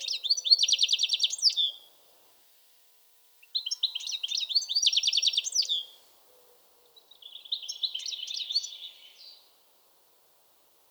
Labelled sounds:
European Goldfinch (Carduelis carduelis)
- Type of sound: song